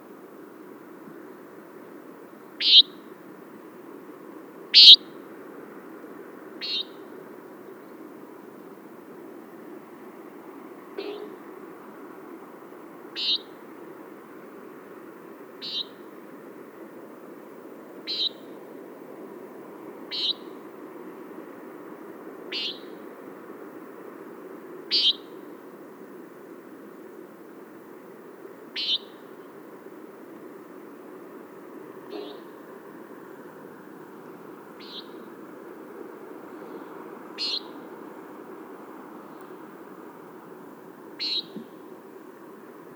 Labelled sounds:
Common Nighthawk (Chordeiles minor)
- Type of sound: call